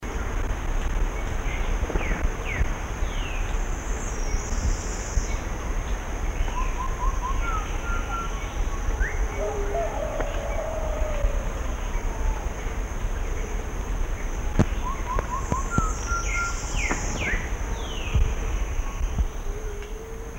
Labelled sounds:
Blue-grey Saltator (Saltator coerulescens)
- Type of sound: song
- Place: Reserva Los Besotes_Vereda Los Besotes (Cerro Los Besotes), municipio Valledupar, Cesar, Colombia
- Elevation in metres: 470
- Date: 2001-05-23 12:00